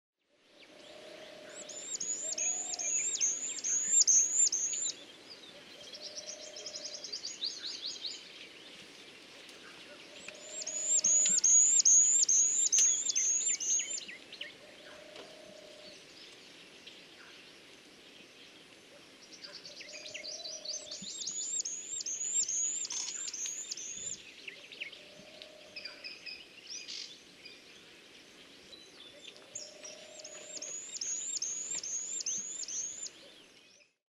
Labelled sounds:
Jerdon's Bush Lark (Mirafra affinis)